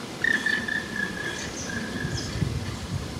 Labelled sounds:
Black Woodpecker (Dryocopus martius)
- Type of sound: call
- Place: Medvednik mountain, Valjevo, Serbia
- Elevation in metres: 1230
- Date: 2019-10-05 14:32
- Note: Short call (flight call?) heard only two times, one half a minute after the other. Habitat: mountain broadleaf forest (Fagus sylvatica). Recording normalized. ID by Ireneusz Oleksik